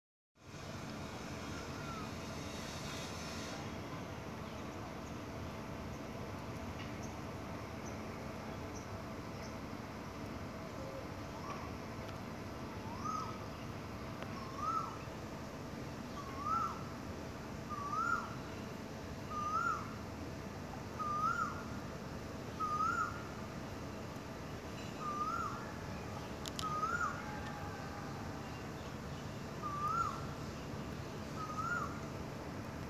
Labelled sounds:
Asian Koel (Eudynamys scolopaceus)
- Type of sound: call
- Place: Singapore Gardens by the Bay, Singapore
- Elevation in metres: 10
- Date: 2018-10-18 16:30
- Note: I need help to identify these voices recorded in gardens by the bay, Singapore